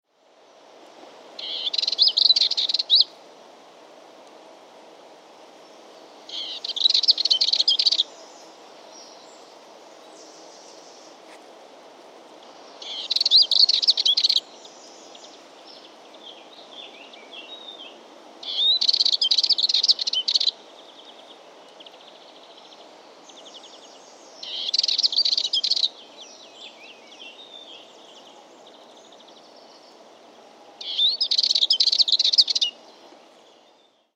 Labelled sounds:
Dartford Warbler (Curruca undata)
- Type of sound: call, song
- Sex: male
- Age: adult
- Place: Piñeiral do Con do Forno, Arousa, Galicia, Spain
- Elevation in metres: 30
- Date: 2022-04-15 10:00